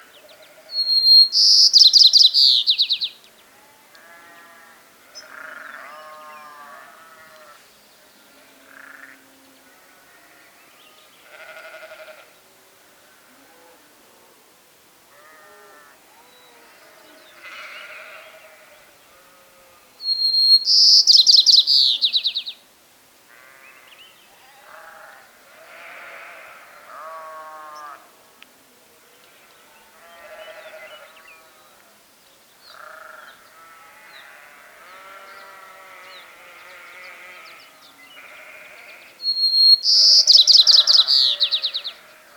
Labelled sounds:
White-crowned Sparrow (Zonotrichia leucophrys)
- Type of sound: song
- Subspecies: pugetensis
- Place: Bethel Mt Rd, Coos County, Oregon, United States
- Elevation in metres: 240
- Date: 2015-06-23 8:04
- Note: Recorded with Olympus LS-11, internal mic